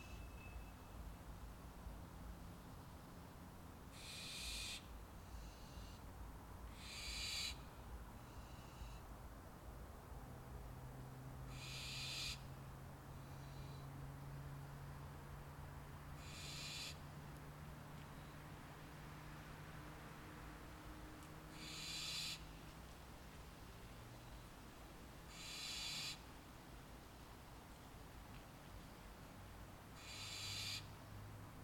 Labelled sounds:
Western Barn Owl (Tyto alba)